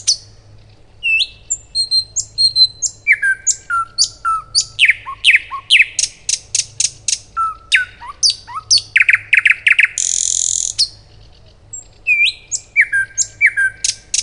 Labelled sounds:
Thrush Nightingale (Luscinia luscinia)
- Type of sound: song